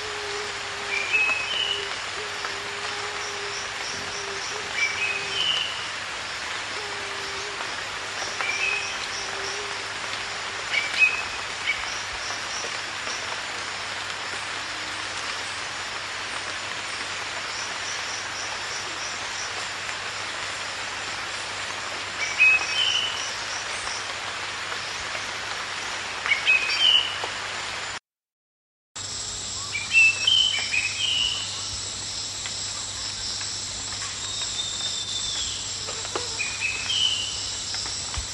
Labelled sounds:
Lawrence's Thrush (Turdus lawrencii)
- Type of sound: call